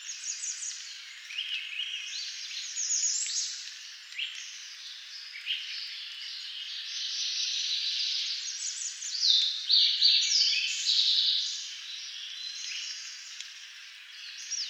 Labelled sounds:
Sooty Fox Sparrow (Passerella unalaschcensis)
- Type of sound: song